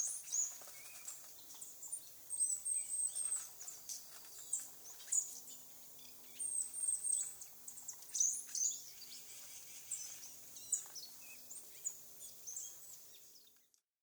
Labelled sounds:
Tufted Titmouse (Baeolophus bicolor)
- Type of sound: call